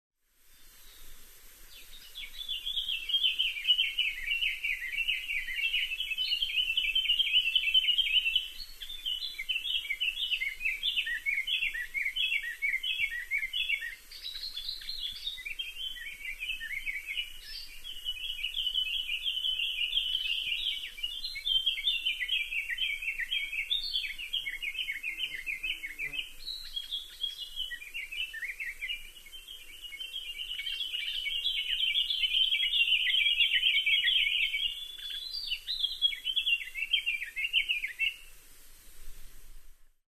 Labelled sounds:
Grey Longbill (Macrosphenus concolor)
- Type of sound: song
- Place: Nyamibe Forest (Bonkro), Ghana
- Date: 2022-03-21 11:00